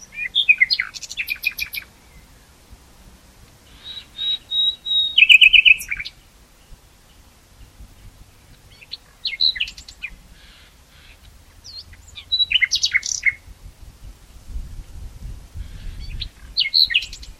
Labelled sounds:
Common Nightingale (Luscinia megarhynchos)
- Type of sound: song